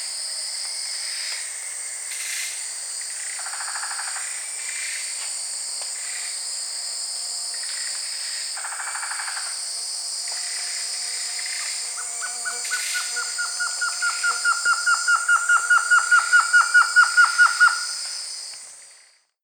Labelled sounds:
Blue-crowned Trogon (Trogon curucui)